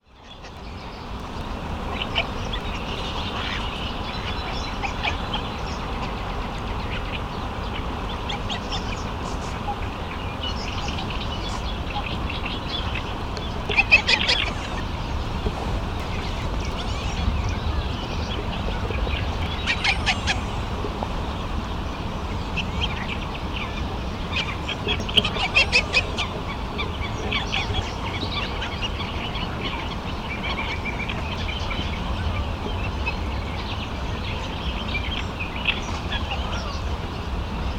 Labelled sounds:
Common Pochard (Aythya ferina)
- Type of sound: call
- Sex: male
- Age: adult
- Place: Lonate Pozzolo, Provincia di Varese, Lombardia, Italy
- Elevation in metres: 190
- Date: 2021-05-16 12:38